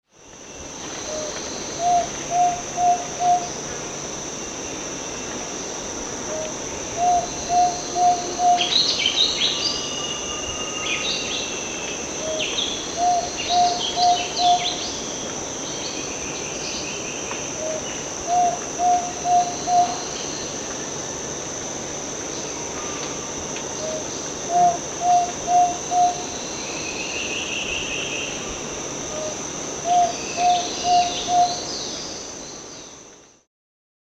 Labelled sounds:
Fluffy-backed Tit-Babbler (Macronus ptilosus)
- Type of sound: song
- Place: Danum Valley, Sabah, Borneo, Malaysia
- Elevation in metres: 240